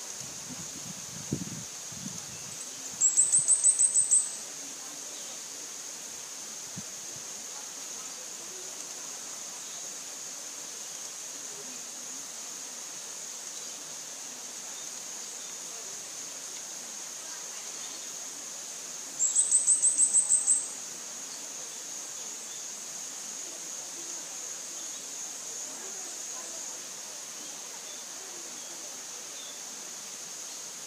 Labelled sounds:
Orange-bellied Flowerpecker (Dicaeum trigonostigma)
- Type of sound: song